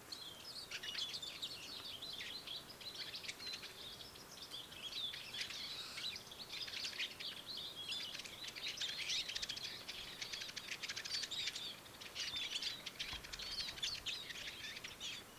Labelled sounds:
Eurasian Siskin (Spinus spinus)
- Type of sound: call